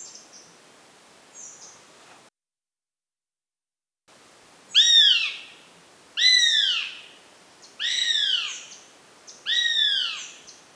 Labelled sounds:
Northern Goshawk (Accipiter gentilis)
- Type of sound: call